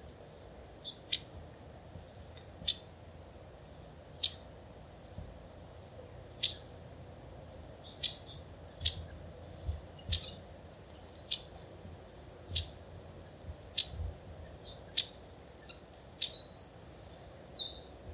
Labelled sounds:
Black-goggled Tanager (Trichothraupis melanops)
- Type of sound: call